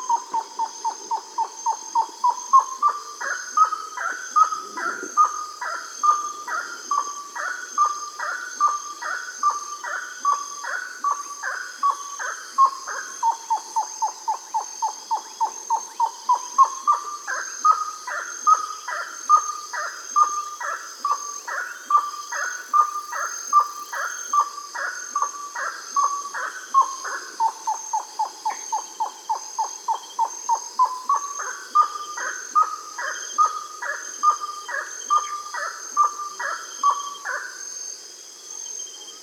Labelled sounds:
Grey-cowled Wood Rail (Aramides cajaneus)
- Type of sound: song
- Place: San Ramon (near San Ramón), Mamore, Beni Department, Bolivia
- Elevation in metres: 140
- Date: 2024-01-11 05:12